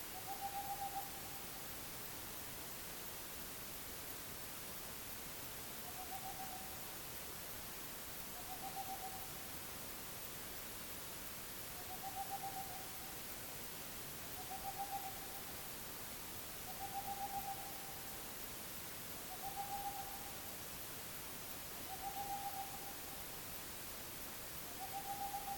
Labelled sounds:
Boreal Owl (Aegolius funereus)
- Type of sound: song